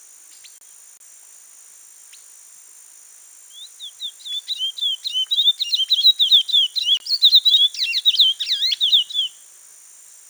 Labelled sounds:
Chestnut-bellied Seed Finch (Sporophila angolensis)